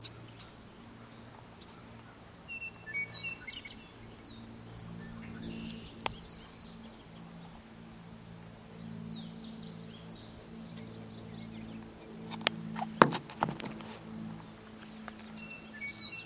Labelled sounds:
Western Meadowlark (Sturnella neglecta)
- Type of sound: song
- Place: Kawartha Lakes, Kawartha Lakes Division, Ontario, Canada
- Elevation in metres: 340
- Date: 2015-06-08 19:00
- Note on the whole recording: Finally went to find this rare bird that has been in the area for 3 weeks and has been heard by many. Rolling Farmland with lots of hedgerows and hay. Recorded on Pit Rd